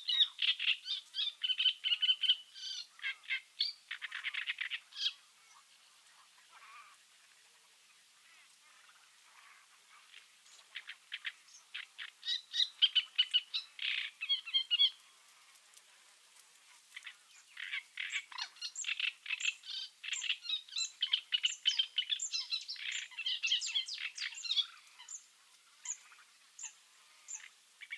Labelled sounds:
Great Reed Warbler (Acrocephalus arundinaceus)
- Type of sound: song